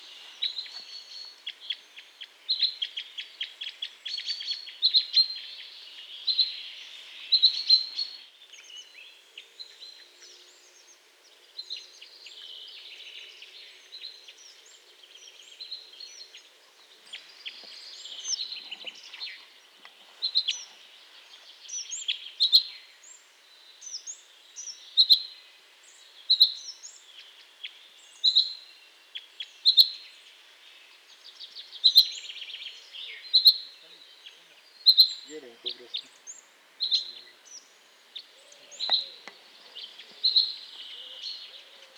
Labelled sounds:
Red Crossbill (Loxia curvirostra)
- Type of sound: alarm call, call, flight call
- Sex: female, male
- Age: juvenile
- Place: Col de la Faucille, Ain, France
- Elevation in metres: 1300
- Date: 2018-06-25 06:30